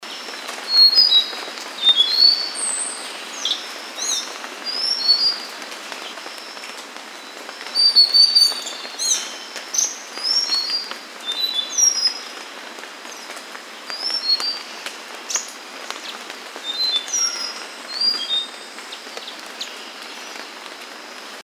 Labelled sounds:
Bornean Blue Flycatcher (Cyornis superbus)
- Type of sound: song
- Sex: female
- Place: Kubah National Park, waterfall trail, Sarawak, Malaysia
- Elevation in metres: 340
- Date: 2014-02-17 09:06